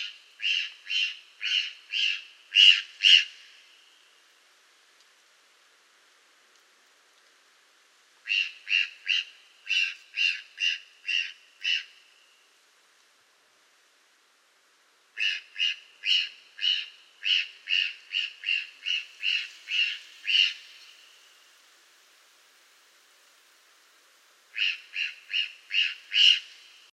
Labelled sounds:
White-throated Magpie-Jay (Calocitta formosa)
- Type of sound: call